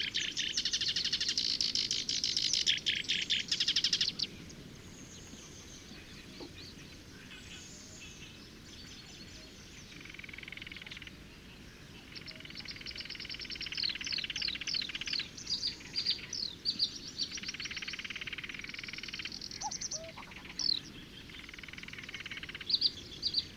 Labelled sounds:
Black-browed Reed Warbler (Acrocephalus bistrigiceps)
- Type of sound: song